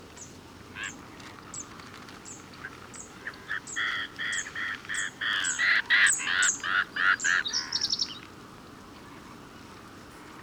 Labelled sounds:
Slender-billed Gull (Chroicocephalus genei)
- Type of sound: flight call, song
- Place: Arrondissement d'Arles (near Arles), Bouches-du-Rhone, Provence-Alpes-Côte d'Azur, France
- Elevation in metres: 0
- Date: 2023-04-07 08:30